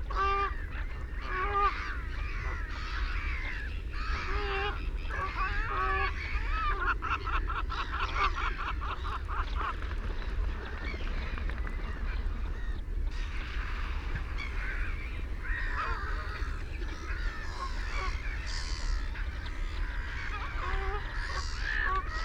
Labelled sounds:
Black-headed Gull (Chroicocephalus ridibundus)
- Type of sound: call